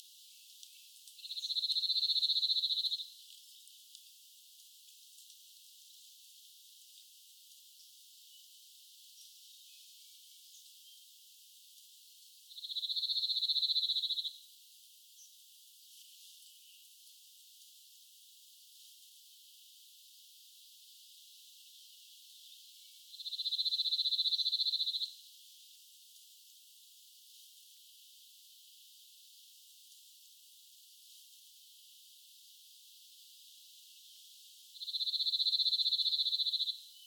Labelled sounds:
Cirl Bunting (Emberiza cirlus)
- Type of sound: song
- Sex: male
- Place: Saint-Georges-d'Oléron, Charente-Maritime, Aquitaine Limousin Poitou-Charentes, France
- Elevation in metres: 0
- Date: 2022-05-10 17:00